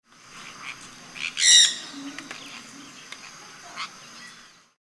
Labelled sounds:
Golden-capped Parakeet (Aratinga auricapillus)
- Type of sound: canto
- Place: RPPN Serra Bonita, Camacan-BA, Bahia, Brazil
- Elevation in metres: 900
- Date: 2017-06-25 15:30
- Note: remarks:2 indivíduos visualizados; habitat:Mata Atlântica - altitude; recorder:Sony PCM-M10; microphone:Sennheiser ME-066; volume setting:4.; weather:Nublado